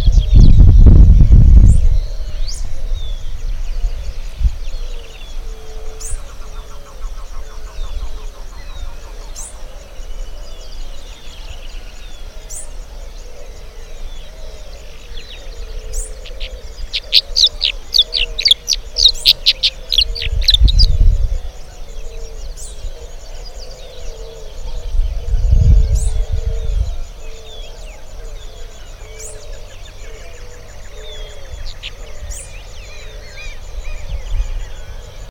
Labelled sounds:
Brown-chested Martin (Progne tapera)